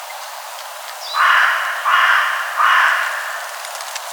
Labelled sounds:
Carrion Crow (Corvus corone)
- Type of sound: call
- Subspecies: orientalis
- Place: Baikal Ringing Station, Tankhoy, Irkutsk, Russian Federation
- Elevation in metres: 440
- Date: 2018-06-09 13:31